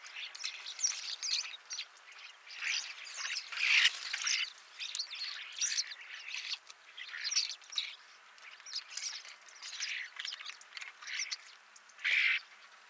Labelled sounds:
Common Starling (Sturnus vulgaris)